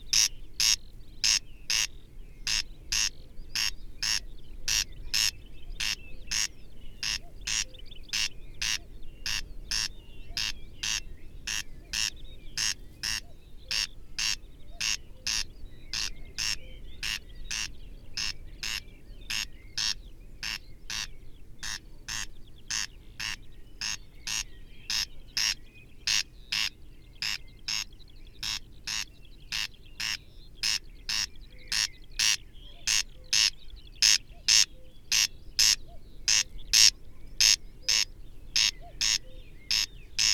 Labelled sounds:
Corn Crake (Crex crex)
- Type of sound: song